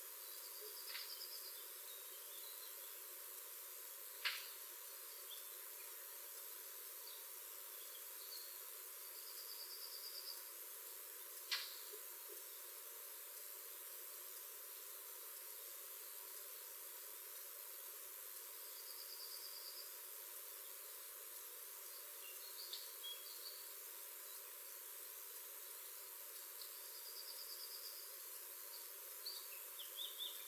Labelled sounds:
Eurasian Blackcap (Sylvia atricapilla)
- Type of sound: song